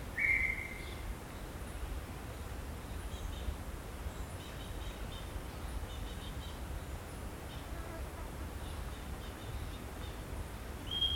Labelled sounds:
Brush Cuckoo (Cacomantis variolosus)
- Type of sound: song